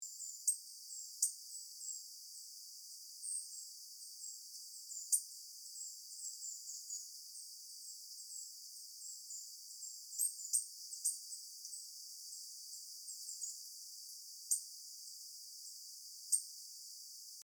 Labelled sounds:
Black-headed Tanager (Stilpnia cyanoptera)
- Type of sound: call
- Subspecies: whitelyi
- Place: Cerro Roraima, Bolivar, Venezuela
- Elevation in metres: 2300
- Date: 2008-01-03 10:00
- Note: calls from a female; extremely heavy water noise filtered out